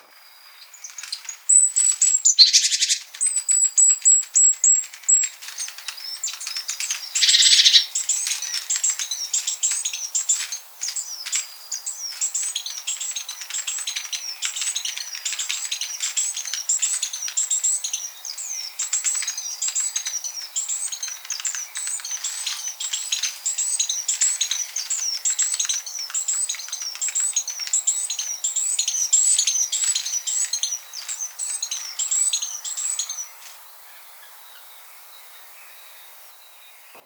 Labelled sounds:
Great Tit (Parus major)
- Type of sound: song, subsong
- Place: Ida Gerhard, Netherlands
- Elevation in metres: 10
- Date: 2020-03-23 05:36
- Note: I hear this soft subsong quite often.. not sure if it's aggressiveness or something else... It doesn't sound relaxed though... maybe stress song caused by a competing male or just escaped from a predator?